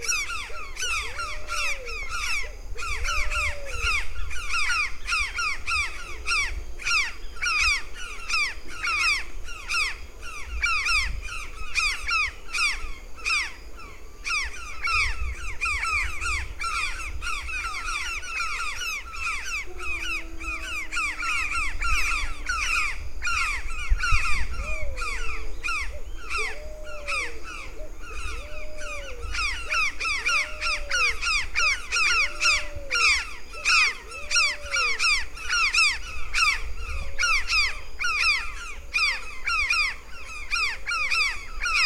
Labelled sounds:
Azure Jay (Cyanocorax caeruleus)
- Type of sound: song